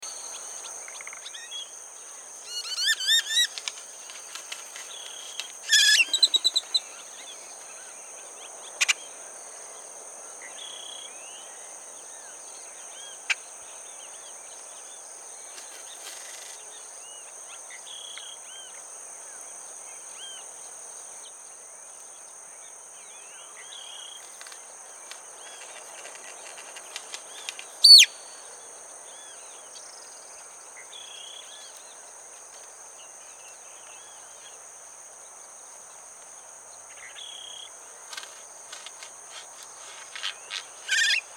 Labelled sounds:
Great-tailed Grackle (Quiscalus mexicanus)
- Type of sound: call
- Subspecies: mexicanus
- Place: Cocodrilario de San Blas, Nayarit, Mexico
- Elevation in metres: 20
- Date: 2015-04-11 07:45